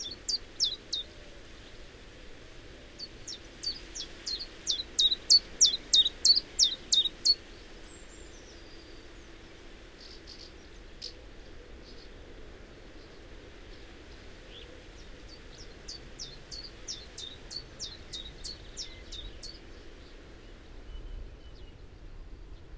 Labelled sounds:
Common Chiffchaff (Phylloscopus collybita)
- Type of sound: song